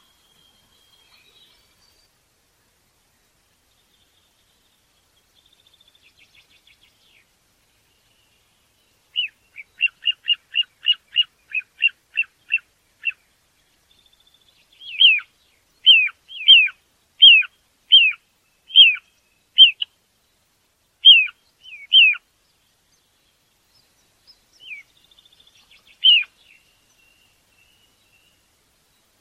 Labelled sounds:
Little Ringed Plover (Charadrius dubius)